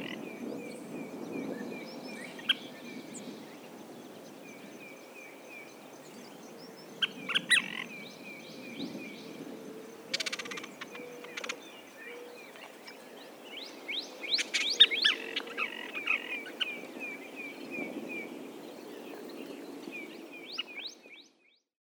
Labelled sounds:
Scissor-tailed Flycatcher (Tyrannus forficatus)